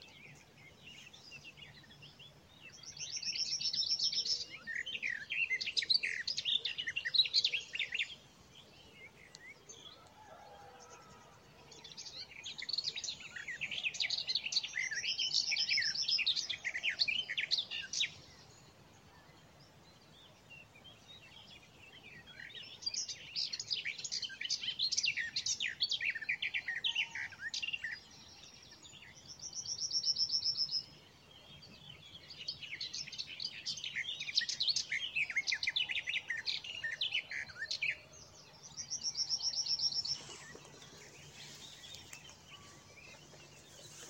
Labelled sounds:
Garden Warbler (Sylvia borin)
- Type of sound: song
- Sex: male
- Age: adult
- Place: Ludwigsburg (near Schwieberdingen), Stuttgart, Baden-Württemberg, Germany
- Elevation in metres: 280
- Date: 2021-07-10 07:00
- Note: 2nd male